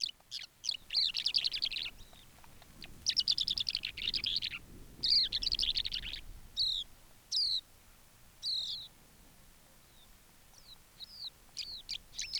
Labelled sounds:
Mediterranean Short-toed Lark (Alaudala rufescens)
- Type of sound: call, flight call, song
- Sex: male
- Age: adult
- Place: Isla de Lanzarote (near Soo, Lanzarote), Las Palmas, Canary Islands, Spain
- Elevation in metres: 110
- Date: 2022-10-16 19:00
- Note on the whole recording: Bird singing from the air at sunset. Calls, songs flight and imitations. Habitat: dry soil, plains of Lanzarote. Windy day